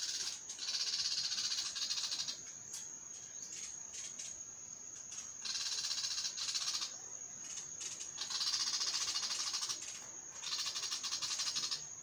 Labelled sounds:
Bay Wren (Cantorchilus nigricapillus)
- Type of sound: call